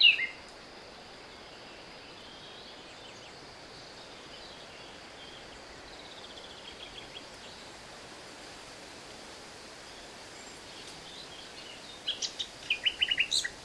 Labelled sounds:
Eurasian Blackcap (Sylvia atricapilla)
- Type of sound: song